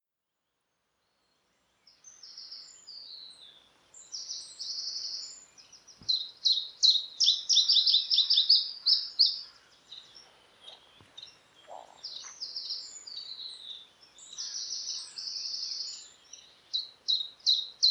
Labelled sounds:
Common Chiffchaff (Phylloscopus collybita)
- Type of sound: song, antagonistic song
- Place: Eibergen, Berkelland, Gelderland, Netherlands
- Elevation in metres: 30
- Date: 2018-06-20 07:05